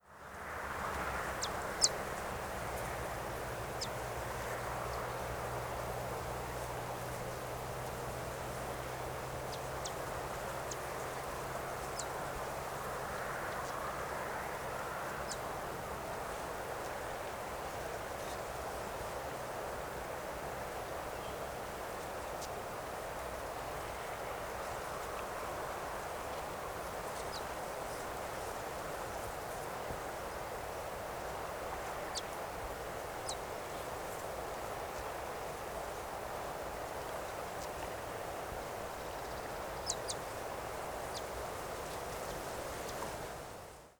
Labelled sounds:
Zitting Cisticola (Cisticola juncidis)
- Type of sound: call
- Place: Bages, Aude, Languedoc-Roussillon, France
- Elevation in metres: 10
- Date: 2015-11-08 17:30
- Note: 2-3 birds in high grasses at dusk